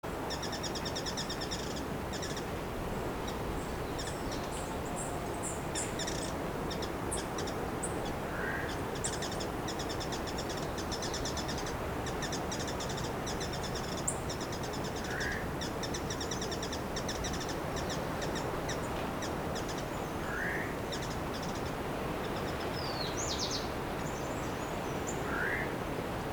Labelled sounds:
Fiery-throated Hummingbird (Panterpe insignis)
- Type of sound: call
- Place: Poás Volcano National Park, Poás, Alajuela, Costa Rica
- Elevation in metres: 2500
- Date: 2017-01-25 08:00